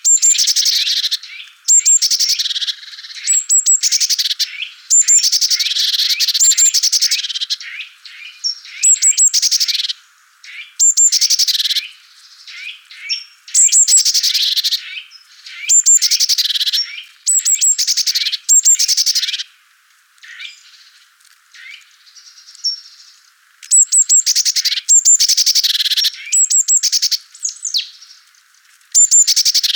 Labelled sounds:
Eurasian Blue Tit (Cyanistes caeruleus)
- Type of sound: alarm call, call
- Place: Tombeek Heide, Belgium
- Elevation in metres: 80
- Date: 2021-03-20 16:00